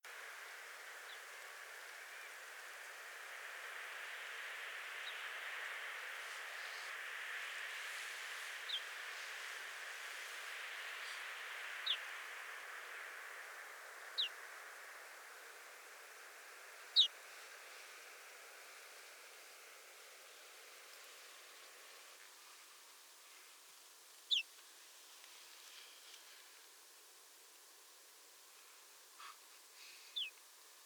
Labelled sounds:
Lapland Longspur (Calcarius lapponicus)
- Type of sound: call, flight call
- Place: De Cocksdorp, Texel, Noord-Holland, Netherlands
- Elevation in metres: 0
- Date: 2020-10-12 17:39